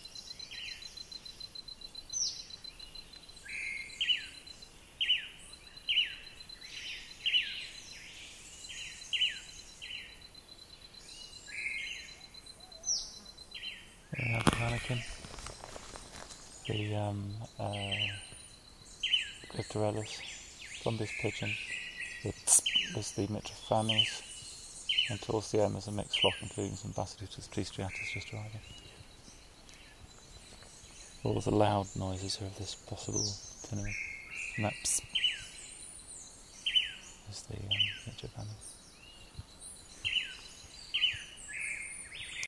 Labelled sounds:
Yungas Manakin (Chiroxiphia boliviana)
- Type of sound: call